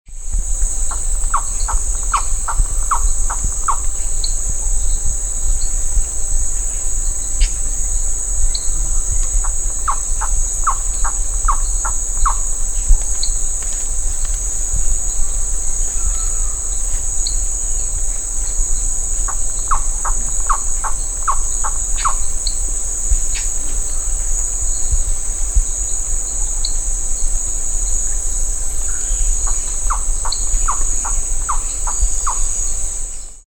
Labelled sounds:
Manu Antbird (Cercomacra manu)
- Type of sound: song
- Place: Pantiacolla Lodge, Manu, Madre de Dios, Peru
- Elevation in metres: 450
- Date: 2008-08-11 14:30